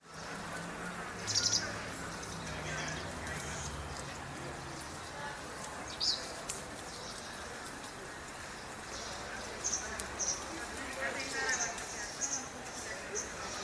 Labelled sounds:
White Wagtail (Motacilla alba)
- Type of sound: call
- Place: Jardim da Avenida Central, Braga, Portugal
- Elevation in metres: 190
- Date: 2021-10-27 18:39